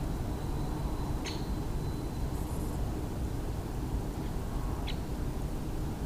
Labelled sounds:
Great Spotted Woodpecker (Dendrocopos major)
- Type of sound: call
- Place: Hobro, Mariagerfjord Municipality, North Denmark Region, Denmark
- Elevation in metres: 20
- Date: 2022-08-11 20:14